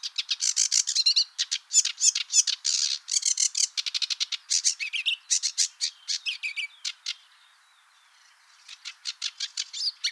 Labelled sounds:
Sedge Warbler (Acrocephalus schoenobaenus)
- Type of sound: song